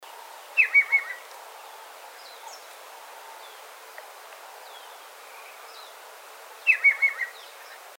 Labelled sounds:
Red-faced Mousebird (Urocolius indicus)
- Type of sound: call, song
- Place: Inhaca island, Mozambique
- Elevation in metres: 50
- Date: 2018-11-11 12:30